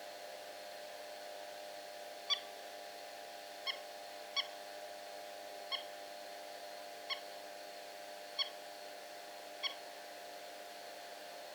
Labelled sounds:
Common Moorhen (Gallinula chloropus)
- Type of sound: flight call, nocturnal flight call
- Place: Aljarafe (near Sanlúcar la Mayor), Sevilla, Andalucía, Spain
- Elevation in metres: 140
- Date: 2024-03-13 00:52
- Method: in the hand